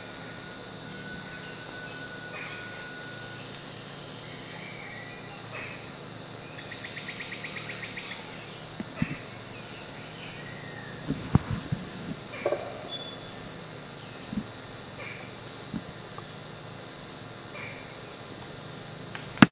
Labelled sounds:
Cinnamon-crested Spadebill (Platyrinchus saturatus)
- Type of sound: song